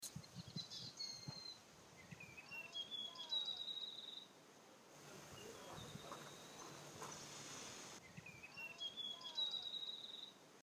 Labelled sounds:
Pipipi (Mohoua novaeseelandiae)
- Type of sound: song
- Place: Chaslands, Clutha District, Otago, New Zealand
- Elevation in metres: 80
- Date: 2015-12-02 18:30
- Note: This bird is heard daily (though not readily seen) in the campground area nearby the forest in the Catlins. It is a fairly open/disturbed habitat with planted veg. such as Flax, Hebes, Myrsine australis, Pittosporum, and Cordyline. Birds that are seen frequently include Common Redpolls, Tui, Bellbirds, Dunnock, House Sparrows and Turdus spp